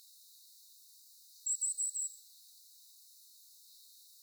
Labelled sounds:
Goldcrest (Regulus regulus)
- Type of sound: call
- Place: Missingdorf Ortsmitte (near Missingdorf), Horn, Niederösterreich, Austria
- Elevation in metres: 400
- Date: 2021-10-27 07:05
- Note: filtered low frequencies (car noise), recorded at the end of a nocmig night